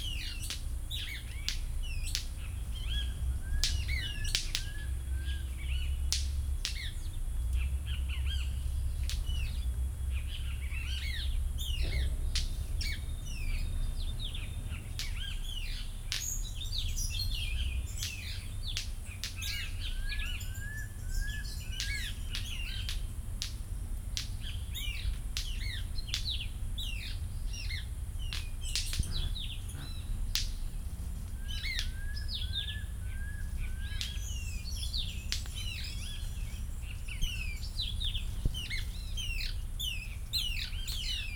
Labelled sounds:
Golden-collared Manakin (Manacus vitellinus)
- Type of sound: song